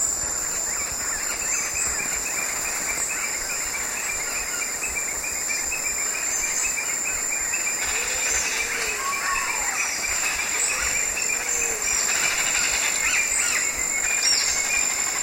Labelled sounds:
Northern Golden Bulbul (Hypsipetes longirostris)
- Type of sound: song
- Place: Weda, Central Halmahera, North Maluku, Indonesia
- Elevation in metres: 80
- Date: 2014-09-23 09:00